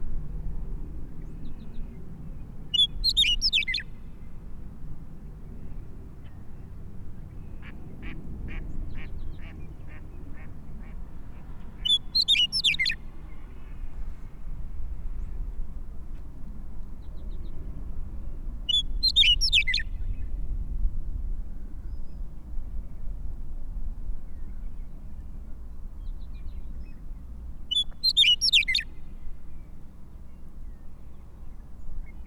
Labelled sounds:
Western Meadowlark (Sturnella neglecta)
- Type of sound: song
- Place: Pine Ridge Natural Area, Fort Collins, Larimer Cty., Colorado, United States
- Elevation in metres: 1590
- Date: 2012-04-19 08:21
- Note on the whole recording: this is a continuation of file XC103307 - same individual, same session. Song types change on the order of a new one each minute. This recording has the least road (or other) noise of any in this session